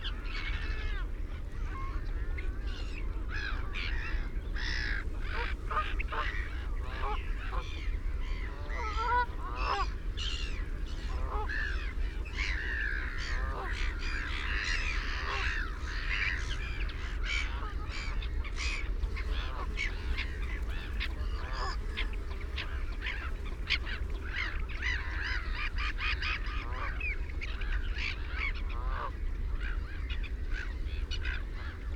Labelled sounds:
Black-headed Gull (Chroicocephalus ridibundus)
- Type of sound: call